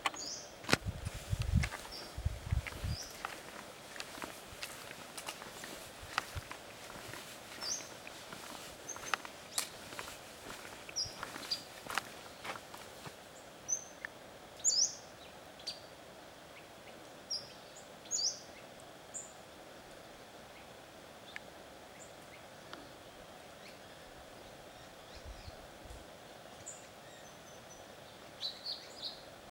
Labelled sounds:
Pacific-slope Flycatcher (Empidonax difficilis)
- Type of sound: song
- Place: Lytle Ranch, Washington County, Utah, United States
- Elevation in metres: 850
- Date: 2015-08-23 09:00